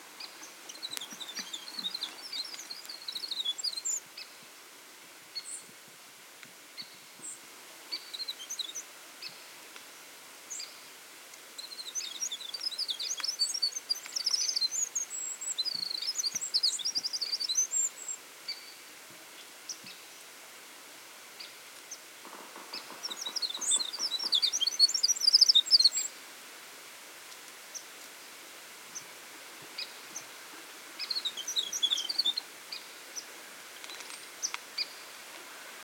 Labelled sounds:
Winter Wren (Troglodytes hiemalis)
- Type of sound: song